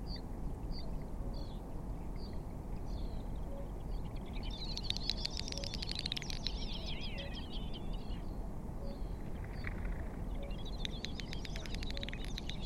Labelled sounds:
Great Snipe (Gallinago media)